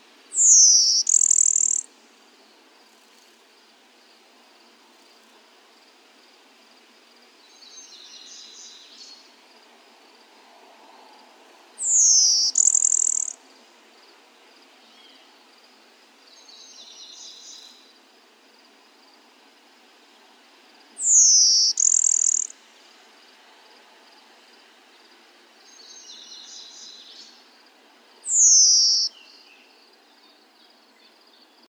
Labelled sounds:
Blue-winged Warbler (Vermivora cyanoptera)
- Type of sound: song